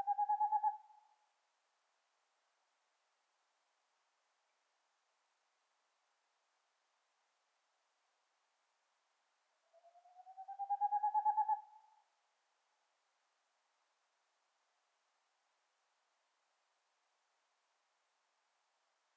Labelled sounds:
Boreal Owl (Aegolius funereus)
- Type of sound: song